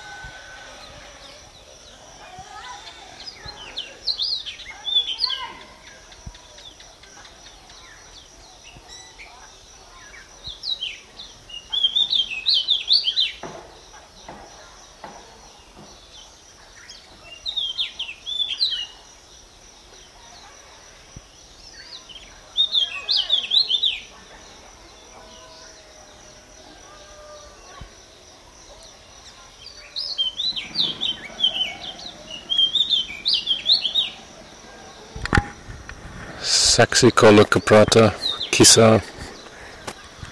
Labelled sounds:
Ashy-bellied White-eye (Zosterops citrinella)
- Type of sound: song